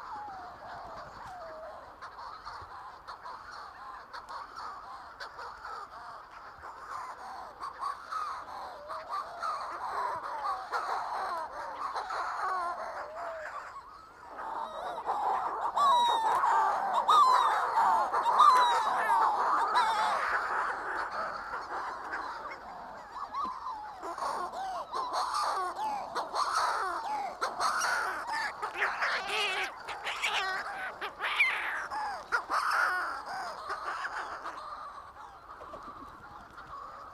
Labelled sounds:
Manx Shearwater (Puffinus puffinus)
- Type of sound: call